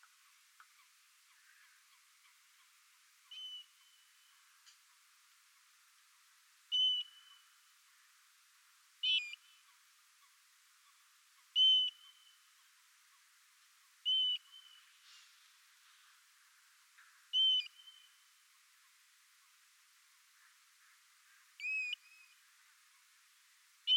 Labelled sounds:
European Golden Plover (Pluvialis apricaria)
- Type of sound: call